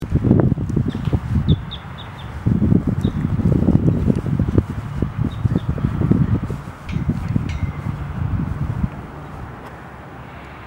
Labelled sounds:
Red Crossbill (Loxia curvirostra)
- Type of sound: call
- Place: Ogden Cemeter, United States
- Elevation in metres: 1300
- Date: 2015-03-19 09:00